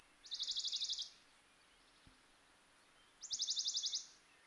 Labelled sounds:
Western Bonelli's Warbler (Phylloscopus bonelli)
- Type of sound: song
- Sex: male
- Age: adult
- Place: Rebigue, Haute-Garonne, Occitanie, France
- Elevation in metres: 280
- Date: 2020-04-19 15:30